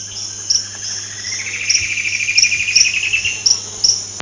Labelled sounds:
Striped Woodcreeper (Xiphorhynchus obsoletus)
- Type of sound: song
- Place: Cocha Cashu Biological Station, Manu National Park, Peru
- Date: 2001-09-27
- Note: single burst; slightly distorted. Habitat: Evergreen lowland forest, Flood plain forest. Ref: CC11A731